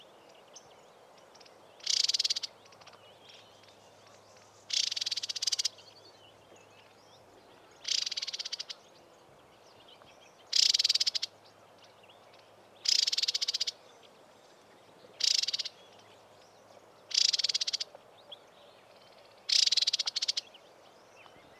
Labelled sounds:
White-browed Scrub Robin (Cercotrichas leucophrys)
- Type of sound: alarm call
- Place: Makana Local Municipality (near KwaNdwanyana), Amatole, Eastern Cape, South Africa
- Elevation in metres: 80
- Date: 2022-04-02 12:00